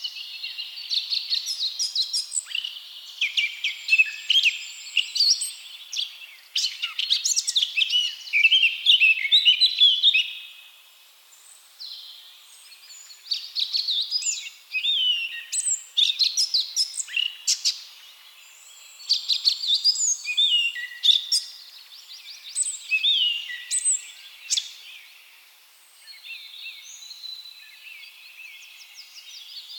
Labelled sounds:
Eurasian Blackcap (Sylvia atricapilla)